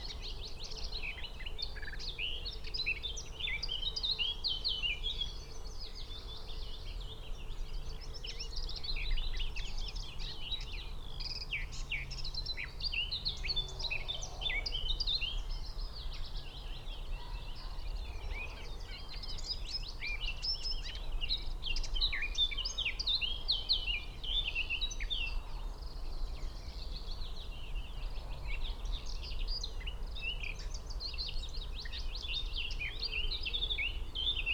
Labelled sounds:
Eurasian Blackcap (Sylvia atricapilla)
- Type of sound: song